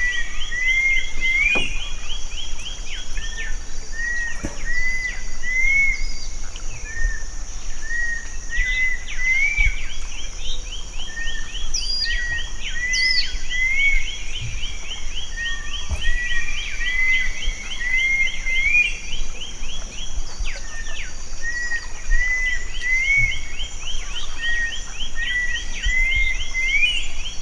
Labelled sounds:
Cinnamon Attila (Attila cinnamomeus)
- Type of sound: song